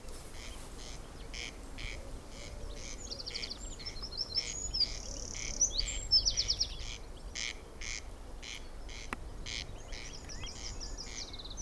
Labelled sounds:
Corn Crake (Crex crex)
- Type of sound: call
- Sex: male
- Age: adult
- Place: Great Britain, Norfolk, England, United Kingdom
- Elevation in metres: 0
- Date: 2022-05-10 12:45